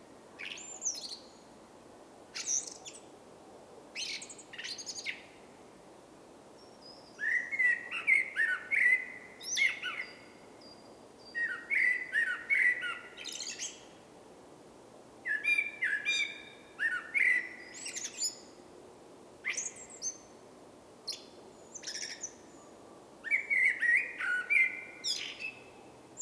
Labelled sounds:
Common Blackbird (Turdus merula)
- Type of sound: song